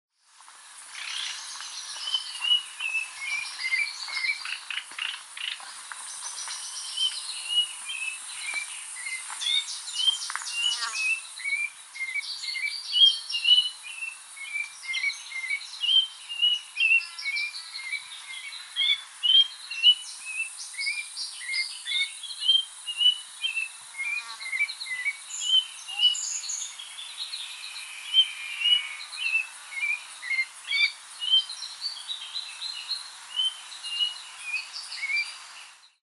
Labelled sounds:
White-starred Robin (Pogonocichla stellata)
- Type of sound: song
- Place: Arusha National Park, Arusha, Tanzania
- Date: 2019-11-08 08:30